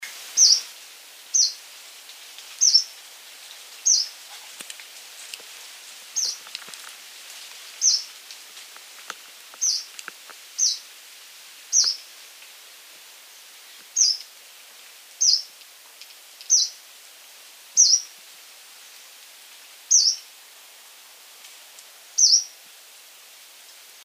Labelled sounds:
Yellow-browed Warbler (Phylloscopus inornatus)
- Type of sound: call
- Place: Pratas Island, Taiwan
- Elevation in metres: 1
- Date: 2010-10-12 06:16
- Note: calling in the bush, with Sony PCM M-10